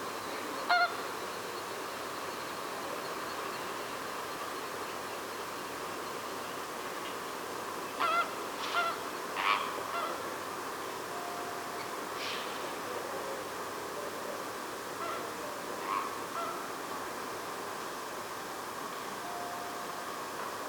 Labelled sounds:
Greater Flamingo (Phoenicopterus roseus)
- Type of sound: nocturnal flight call
- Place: Premià de Mar, Spain
- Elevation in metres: 0
- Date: 2022-01-12 22:00